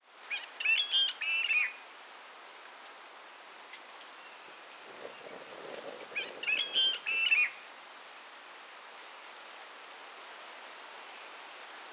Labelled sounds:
Reunion Bulbul (Hypsipetes borbonicus)
- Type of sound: song
- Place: Bébour, Saint-Benoît, France
- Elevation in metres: 1300
- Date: 2017-10-09 13:30